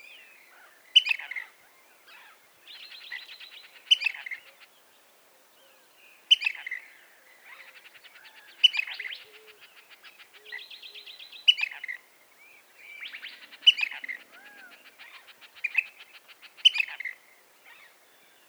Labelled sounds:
Ash-throated Flycatcher (Myiarchus cinerascens)
- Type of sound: dawn song